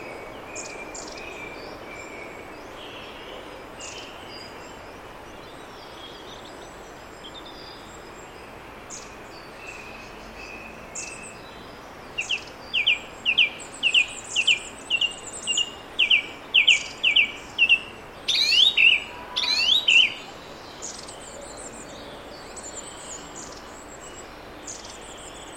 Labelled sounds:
Song Thrush (Turdus philomelos)
- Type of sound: song